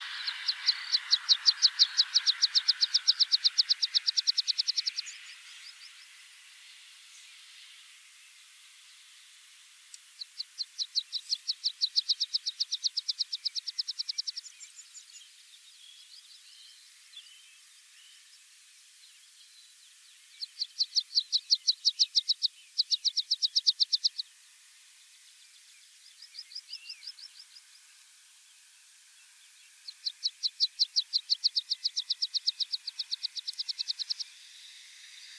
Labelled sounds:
Meadow Pipit (Anthus pratensis)
- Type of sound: song
- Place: Rothenthurm SZ, Switzerland
- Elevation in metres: 897
- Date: 2010-06-24 05:18
- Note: Singing from perch in meadow